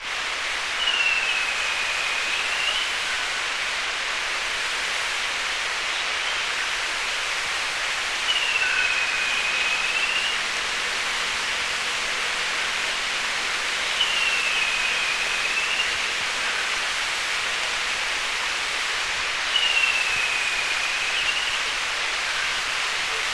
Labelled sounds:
Rufous-capped Antthrush (Formicarius colma)